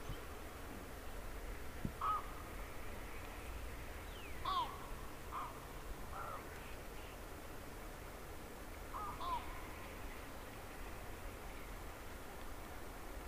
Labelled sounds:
Eurasian Bittern (Botaurus stellaris)
- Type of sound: nocturnal flight call